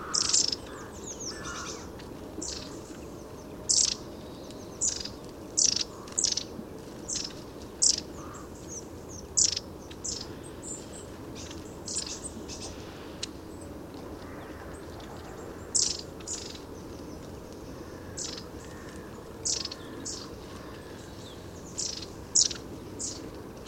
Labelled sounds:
Long-tailed Tit (Aegithalos caudatus)